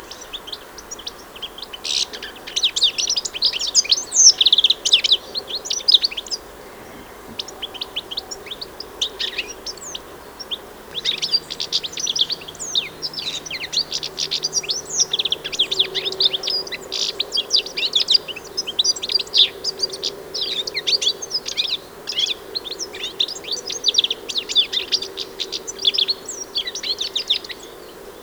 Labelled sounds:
European Goldfinch (Carduelis carduelis)
- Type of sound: call, song
- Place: Uppsala, Uppsala, Uppsala län, Sweden
- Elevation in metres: 10
- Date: 2024-01-28 11:15